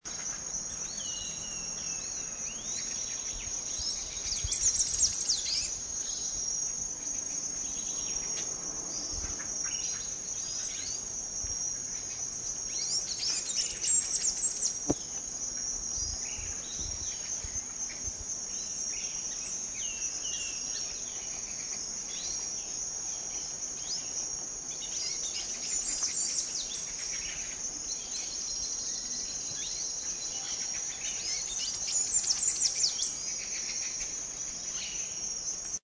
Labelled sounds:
Palm Tanager (Thraupis palmarum)
- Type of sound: call, song
- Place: Serra de Baturité, Ceará, Brazil
- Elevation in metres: 800
- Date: 2006-06-02 17:00